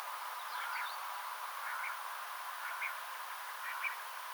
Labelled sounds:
Common Quail (Coturnix coturnix)
- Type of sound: nocturnal flight call
- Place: Marki, Wołomin County, Masovian Voivodeship, Poland
- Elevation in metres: 80
- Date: 2020-05-09 02:30